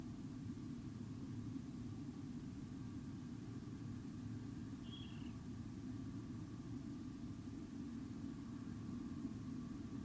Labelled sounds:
Water Rail (Rallus aquaticus)
- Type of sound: nocturnal flight call
- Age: adult
- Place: Ireland (near Waterford), Kilkenny, County Kilkenny, Ireland
- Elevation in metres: 40
- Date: 2020-05-29 00:04